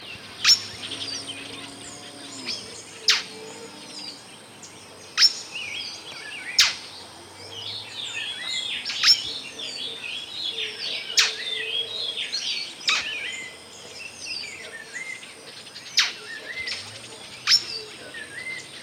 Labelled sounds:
Black-headed Saltator (Saltator atriceps)
- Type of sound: call
- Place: Palenque ruins, Chiapas, Mexico
- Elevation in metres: 50
- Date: 2003-04-08 06:45
- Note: ID certainty 100%. (Archiv. tape 162 side A track 32 seq. A)